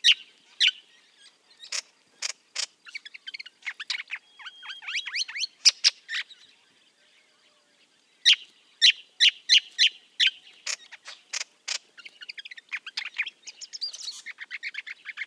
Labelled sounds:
Masked Woodswallow (Artamus personatus)